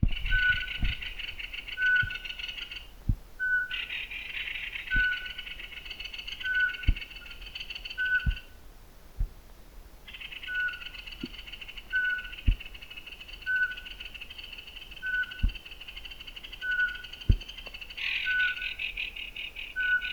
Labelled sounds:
Eurasian Pygmy Owl (Glaucidium passerinum)
- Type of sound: song
- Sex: male
- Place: Uppsala, Uppsala County, Sweden
- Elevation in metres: 50
- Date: 2022-01-09 08:40
- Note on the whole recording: Was mobbed and heavily persecuted by two great spotted wodpeckers